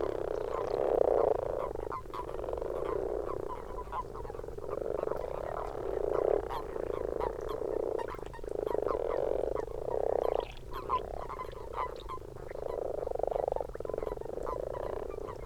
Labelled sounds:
Common Frog (Rana temporaria)
- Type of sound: advertisement call